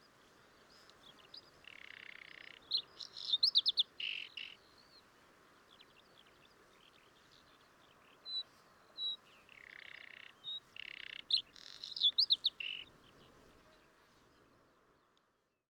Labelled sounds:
Bluethroat (Luscinia svecica)
- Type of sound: song